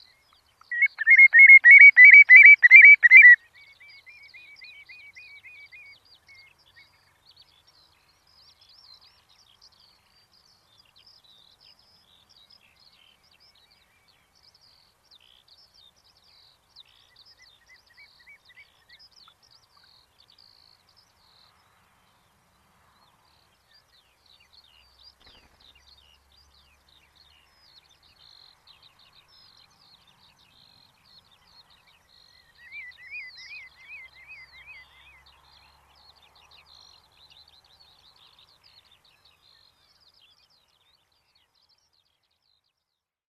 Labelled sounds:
Common Redshank (Tringa totanus)